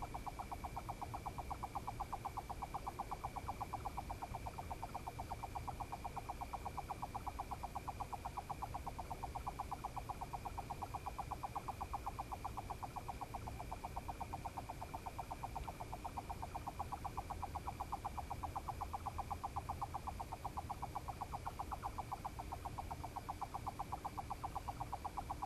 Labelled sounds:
Red-necked Nightjar (Caprimulgus ruficollis)